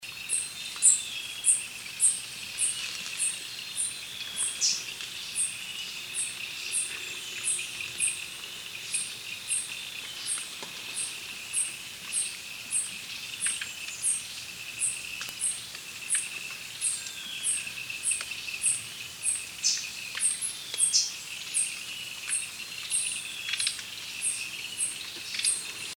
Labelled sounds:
Gorgeted Sunangel (Heliangelus strophianus)
- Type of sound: call, song
- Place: Pichincha: Tandayapa ridge 3 km SSW Tandayapa, Ecuador
- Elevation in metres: 2300
- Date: 1993-09-22 6:18